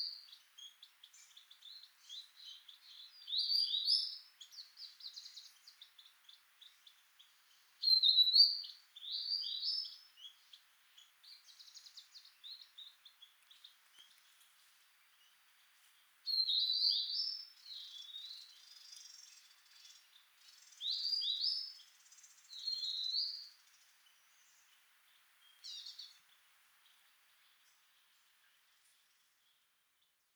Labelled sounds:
Grey-headed Canary-flycatcher (Culicicapa ceylonensis)
- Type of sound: song